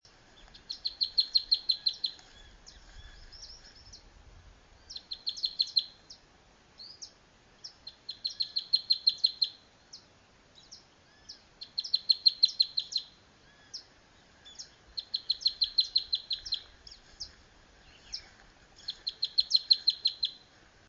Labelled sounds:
Chaco Earthcreeper (Tarphonomus certhioides)
- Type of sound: song
- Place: Saladillo Dulce y Ruta N°39, Santa Fe, Argentina
- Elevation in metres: 50
- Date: 2014-09-06 15:00